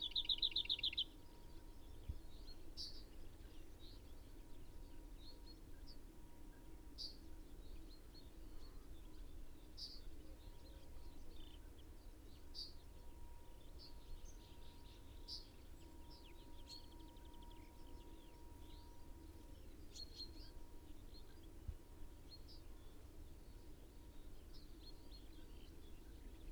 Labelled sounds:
Lesser Whitethroat (Curruca curruca)
- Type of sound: song